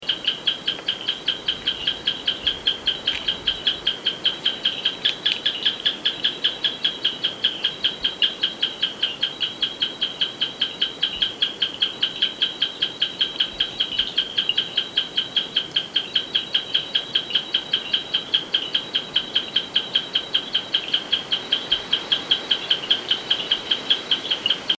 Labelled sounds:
Bolivian Tyrannulet (Zimmerius bolivianus)
- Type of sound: call
- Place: Florida, Departamento de Santa Cruz, Bolivia
- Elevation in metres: 2100
- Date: 2019-11-29 17:09